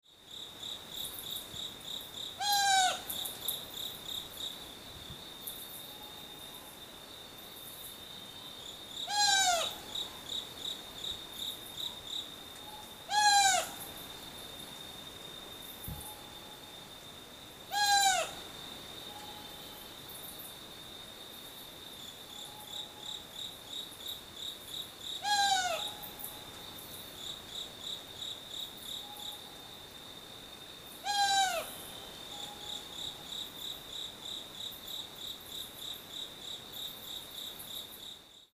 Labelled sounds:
Japanese Scops Owl (Otus semitorques)
- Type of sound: call
- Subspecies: pryeri
- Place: Nago, Okinawa, Japan
- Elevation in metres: 10
- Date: 2019-05-23 20:00